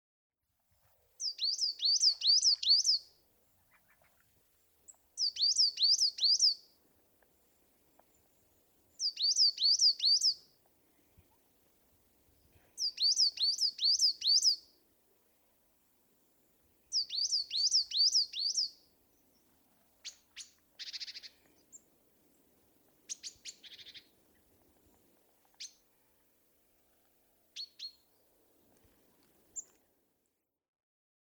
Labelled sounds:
Coal Tit (Periparus ater)
- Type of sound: song
- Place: Høsbjør, Ringsaker, County of Hedmark, Norway
- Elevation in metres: 150
- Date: 2016-10-05 16:00